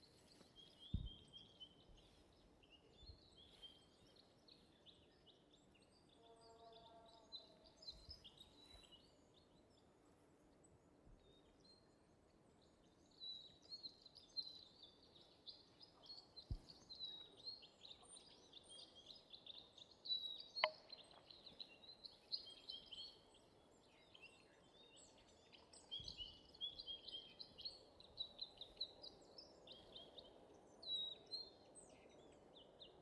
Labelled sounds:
Red Crossbill (Loxia curvirostra)
- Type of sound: call